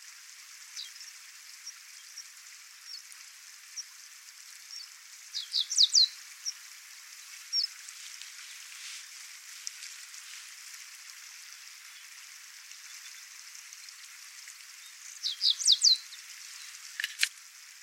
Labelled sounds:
Cinnamon-breasted Bunting (Emberiza tahapisi)
- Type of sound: song